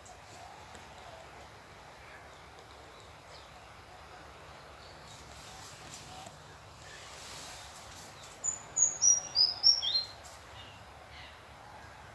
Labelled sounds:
Arafura Fantail (Rhipidura dryas)
- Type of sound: song